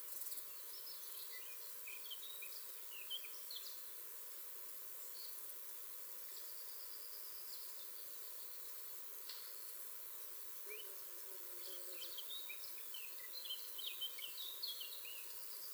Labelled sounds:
Eurasian Blackcap (Sylvia atricapilla)
- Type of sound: song